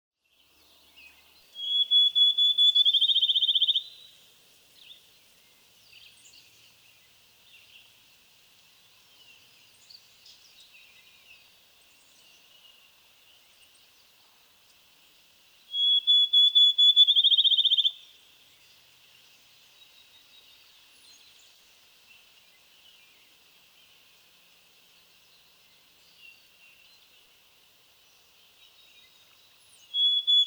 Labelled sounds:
Field Sparrow (Spizella pusilla)
- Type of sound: song
- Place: Wyalusing State Park, Wisconsin, United States
- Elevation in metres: 320
- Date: 2011-05-21 09:29